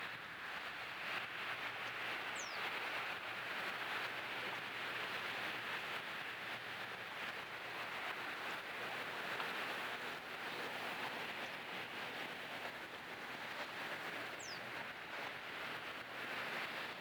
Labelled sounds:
Common Reed Bunting (Emberiza schoeniclus)
- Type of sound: call, flight call
- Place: Rheindelta: Neuer Rhein Mündung, Hard, Vorarlberg, Austria
- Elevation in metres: 400
- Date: 2021-03-12 10:45
- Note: from recording unattended for a few minutes, very windy